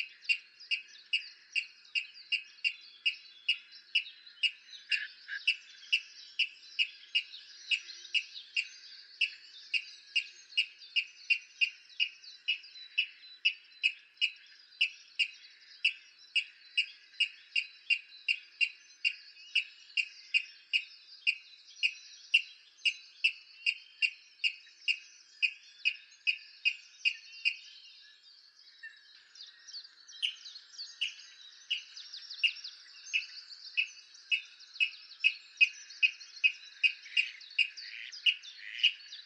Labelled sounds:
Water Rail (Rallus aquaticus)